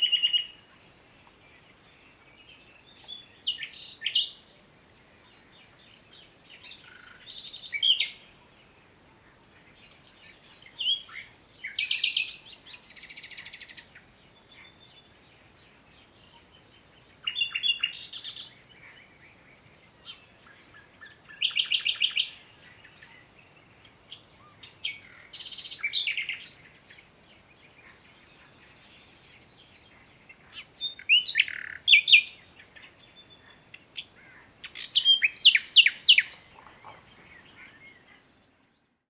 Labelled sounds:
Common Nightingale (Luscinia megarhynchos)
- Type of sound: song